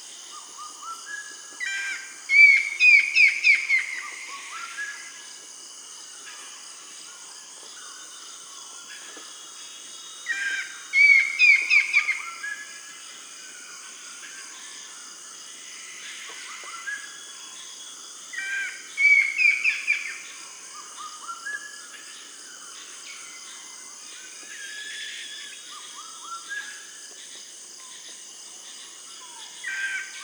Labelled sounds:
Hook-billed Kingfisher (Melidora macrorrhina)
- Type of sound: call